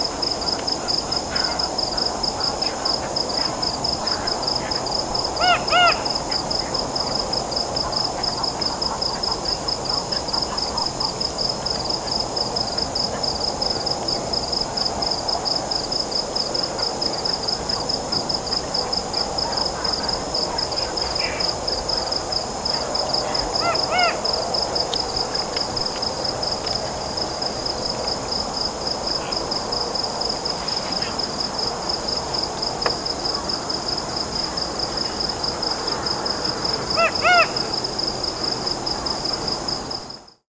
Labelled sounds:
Great Horned Owl (Bubo virginianus)
- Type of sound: call